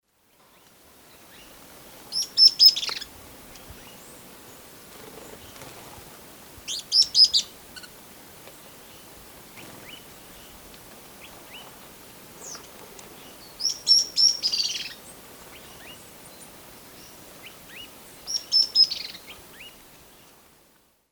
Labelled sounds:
Line-cheeked Spinetail (Cranioleuca antisiensis)
- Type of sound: song
- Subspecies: antisiensis
- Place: Loja: Bosque de Hanne, 2 km WSW Utuana, Ecuador
- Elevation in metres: 2500